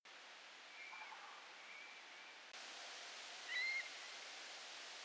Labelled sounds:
Little Grebe (Tachybaptus ruficollis)
- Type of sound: nocturnal flight call
- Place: Augan, Morbihan, Bretagne, France
- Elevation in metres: 90
- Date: 2020-04-05 01:30